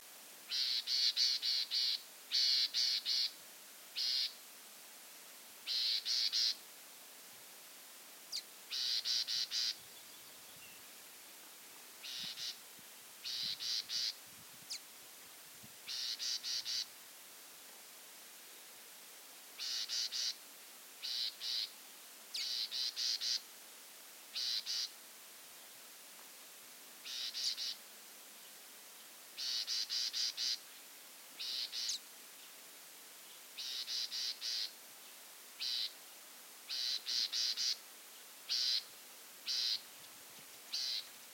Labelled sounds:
Bewick's Wren (Thryomanes bewickii)
- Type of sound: call
- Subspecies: eremophilus
- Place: Bill Williams River NWR, Arizona, United States
- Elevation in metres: 150
- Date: 2013-02-16 09:30
- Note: First cut of this bird, seemingly the female of a pair